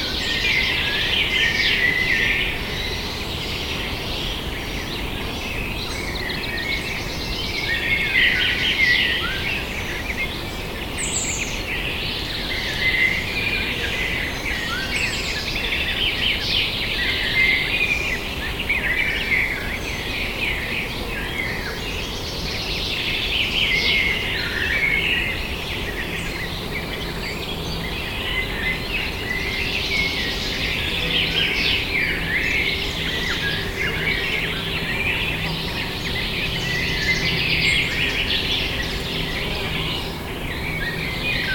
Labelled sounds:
Eurasian Golden Oriole (Oriolus oriolus)
- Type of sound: song